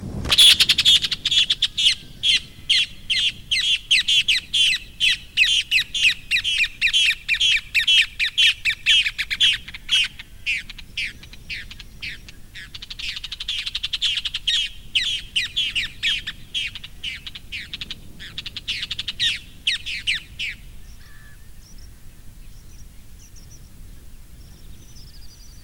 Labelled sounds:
Caatinga Cacholote (Pseudoseisura cristata)
- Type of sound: duet, song
- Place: West of Jeremoabo, Bahia, Brazil
- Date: 2004-01-25 08:00
- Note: ID certainty 100%. (Archiv. tape 301 side A track 42 seq. A)